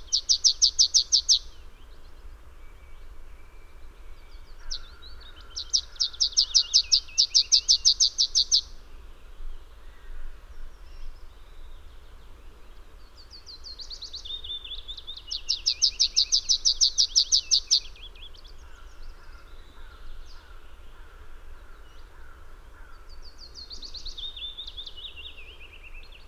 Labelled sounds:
Meadow Pipit (Anthus pratensis)
- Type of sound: song